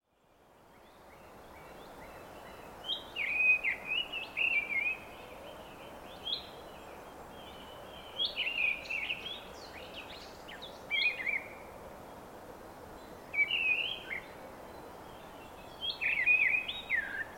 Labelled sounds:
Mistle Thrush (Turdus viscivorus)
- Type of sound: song
- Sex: male
- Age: adult
- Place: Helen's Bay, North Down, Northern Ireland, United Kingdom
- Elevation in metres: 20
- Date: 2021-04-06 09:30
- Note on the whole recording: A frustratingly short clip of Mistle Thrush. I find that Mistle Thrushes (in Northern Ireland anyway) are wary of being approached while singing - unlike Song Thrush and Blackbird. Most sing from high up in tall trees - so it is not possible for me (by holding a small recorder with no directional microphone or dish) to get a recording with much volume. Accordingly, I was pleased to be able to sneak up on the bird in the clip. It sang for over five minutes in low trees. Alas, by the time I reached the spot, wind started to pick up and it snowed - so the bird flew off. It shared the airwaves with a 'weep-ing' Chaffinch (such as at 0:03, 0:06, 0:08 and so on) and a Blackcap can be heard briefly at 0:09. A 'mystery note' occurs at 0:20 that may be from a Song Thrush, a Starling - or the Mistle Thrush. However, the strange note is answered with an identical note - making me think that this is not from the Mistle Thrush as I only noticed one bird. The same strange note can be heard again at 0:46. Mistle Thrush has a wistful, melancholic voice that, even when close, always seems 'far away'. I find that after listening to a singer for more than a few minutes, the effect is soporific. The sound, desolate yet melodic, becomes like a metronome. Most phrases tail off after a meaningful start. Each seems to have the pattern of a sigh - a sound that, once begun, is already dying. After an energetic opening, individual phrases do one of three things: gently rise or fall in pitch, or stay in roughly the same pitch. There is no 'ostentation' in the bird's delivery - in the way that there is in Blackbird (with its habit of rising the pitch of a few terminal notes into a squeaky crescendo)